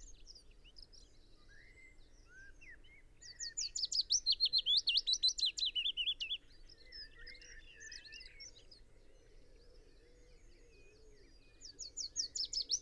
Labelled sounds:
Willow Warbler (Phylloscopus trochilus)
- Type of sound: song